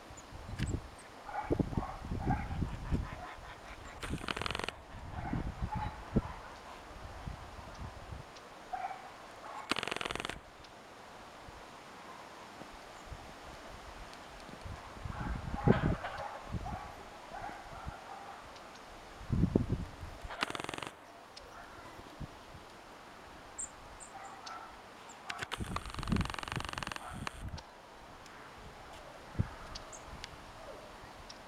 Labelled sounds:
Long-tailed Tit (Aegithalos caudatus)
- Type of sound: call